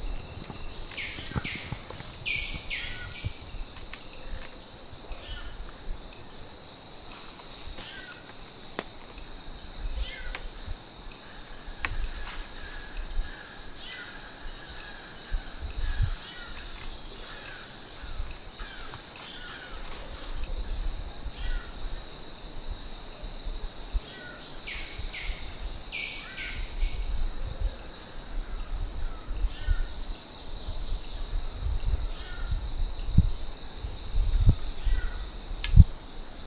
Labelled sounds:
Cinnamon-vented Piha (Lipaugus lanioides)
- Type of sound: song